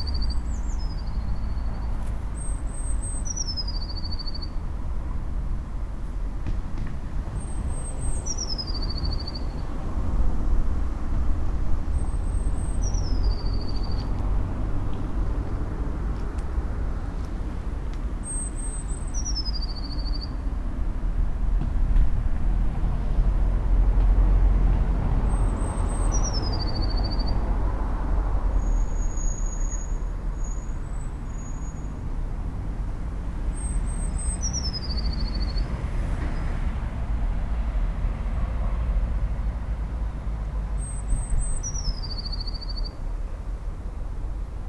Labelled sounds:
Eurasian Blue Tit (Cyanistes caeruleus)
- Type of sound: song